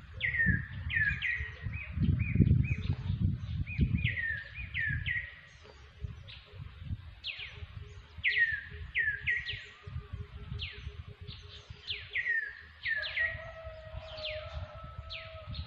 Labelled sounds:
African Emerald Cuckoo (Chrysococcyx cupreus)
- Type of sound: song